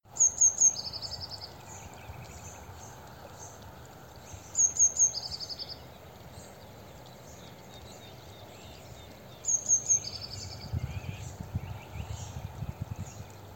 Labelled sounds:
Eurasian Blue Tit (Cyanistes caeruleus)
- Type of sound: song
- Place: Cuenca Alta del Manzanares (near Soto del Real), Madrid, Comunidad de Madrid, Spain
- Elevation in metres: 900
- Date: 2020-05-18 8:35